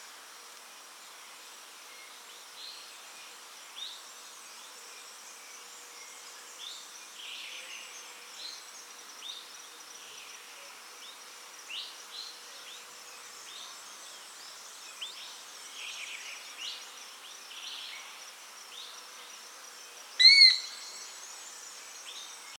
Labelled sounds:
Knysna Woodpecker (Campethera notata)
- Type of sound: call